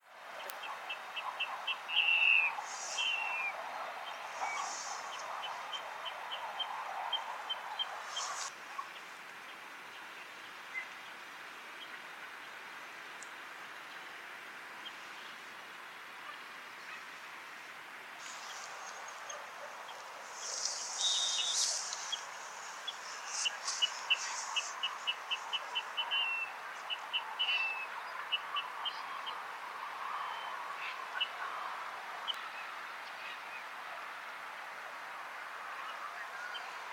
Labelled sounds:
Water Rail (Rallus aquaticus)
- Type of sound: call
- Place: Estuário do Âncora, Caminha, Viana do Castelo, Portugal
- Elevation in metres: 0
- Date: 2024-01-27 17:55